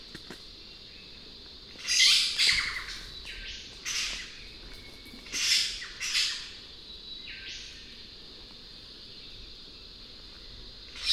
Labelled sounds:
Tooth-billed Bowerbird (Scenopoeetes dentirostris)
- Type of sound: song
- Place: Julatten, Mareeba Shire, Queensland, Australia
- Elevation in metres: 1000
- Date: 2000-10-31 10:50
- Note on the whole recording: not possible to see which bird was singing; both Dicrurus bracteatus and Sphenopoeetes dentirostris present here